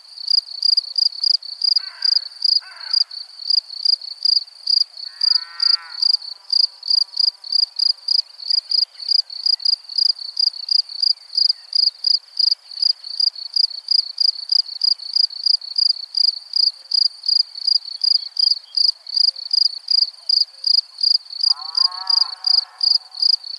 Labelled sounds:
Field Cricket (Gryllus campestris)
- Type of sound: courtship song
- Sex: male
- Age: adult
- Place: Ravlunda Skjutfält, Simrishamn Municipality, Skåne County, Sweden
- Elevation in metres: 20
- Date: 2023-06-06 20:46
- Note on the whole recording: Habitat: Dry grassland with plots without vegetation. Recording with 3 or more individuals. Editing. Just highpass filter